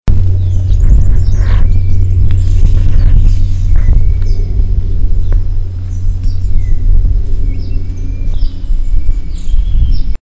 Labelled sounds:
Turquoise Dacnis (Dacnis hartlaubi)
- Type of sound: song
- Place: Tena, Laguna de pedro palo, Cundinamarca, Colombia
- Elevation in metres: 1950
- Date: 2011-12-19 08:00